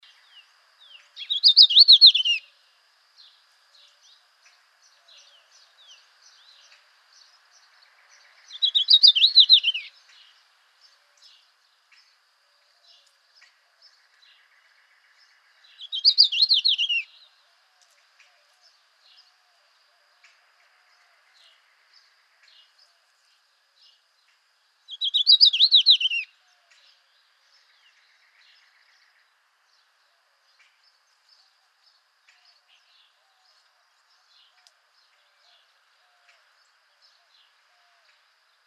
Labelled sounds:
Mangrove Warbler (Setophaga petechia)
- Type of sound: song
- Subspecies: rhizophorae
- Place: Estero El Soldado, San Carlos, Guaymas, Sonora, Mexico
- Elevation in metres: 5
- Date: 2018-05-08 06:17
- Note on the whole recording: individual No 5 recorded today (3 and 4 discarded); from 2-3 m up in mangroves; minimal chestnut, not a full hood, only 1/4th or 1/5th of total color, with scattered colored feathers on cheeks and throat